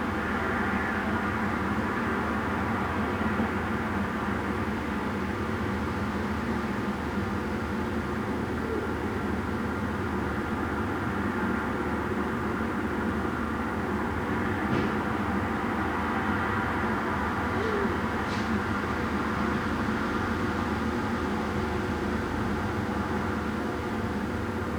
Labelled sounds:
Eurasian Eagle-Owl (Bubo bubo)
- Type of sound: song